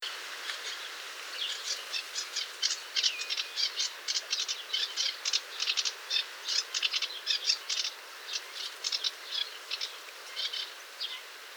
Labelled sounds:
Moustached Warbler (Acrocephalus melanopogon)
- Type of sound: song
- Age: adult
- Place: Parc Natural El Fondo d'Elx-Crevillent, Spain
- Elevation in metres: 0
- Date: 2023-03-22 07:00
- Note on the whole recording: Originally named file Eur Reed Warbler but after listeing again I think this is now correct!?